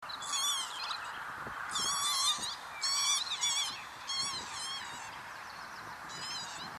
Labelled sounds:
Northern Lapwing (Vanellus vanellus)
- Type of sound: call
- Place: Genneper Parken, Eindhoven, Noord-Brabant, Netherlands
- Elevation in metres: 20
- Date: 2019-04-21 09:53